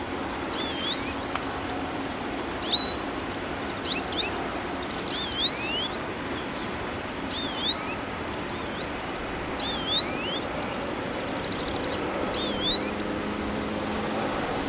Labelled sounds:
American Goldfinch (Spinus tristis)
- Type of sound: song
- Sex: male
- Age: adult
- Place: Hawk Rise Sanctuary (near Linden), Union County, New Jersey, United States
- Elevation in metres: 0
- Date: 2020-08-03 07:30